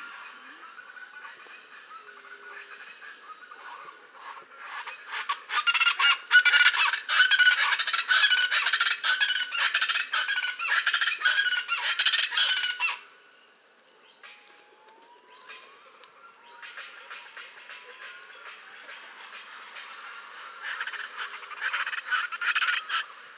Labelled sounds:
Rufous-bellied Chachalaca (Ortalis wagleri)